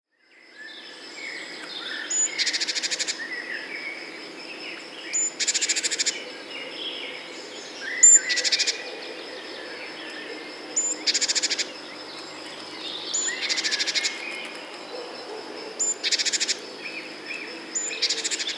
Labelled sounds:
Eurasian Blue Tit (Cyanistes caeruleus)
- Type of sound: call
- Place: Sala Municipality, Västmanland County, Sweden
- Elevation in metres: 60
- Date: 2022-06-05 19:00